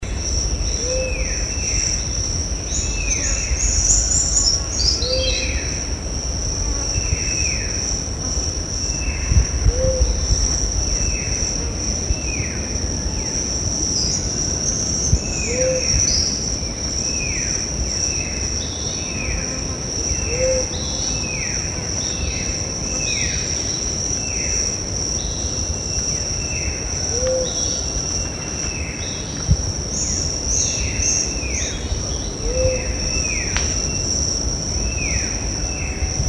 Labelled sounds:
White-headed Fruit Dove (Ptilinopus eugeniae)
- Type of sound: song
- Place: Tawaitara 3 km E Kirakira, Makira, Solomon Islands
- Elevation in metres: 20
- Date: 2006-11-24 05:20
- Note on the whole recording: Not seen. Tape ref. B 27-36